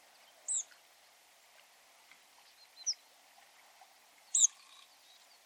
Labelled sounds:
Olive-backed Pipit (Anthus hodgsoni)
- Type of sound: call, flight call
- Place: Kungsbacka Municipality, Halland County, Sweden
- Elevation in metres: 0
- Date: 2023-10-18 08:30